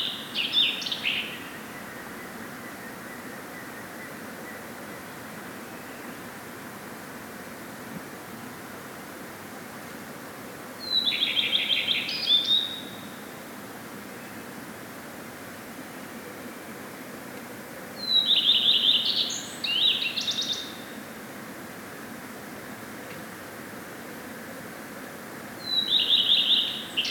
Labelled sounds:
Common Redstart (Phoenicurus phoenicurus)
- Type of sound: song